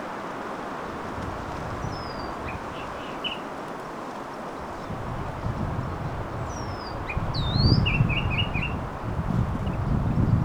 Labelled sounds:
Chestnut-vented Warbler (Curruca subcoerulea)
- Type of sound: call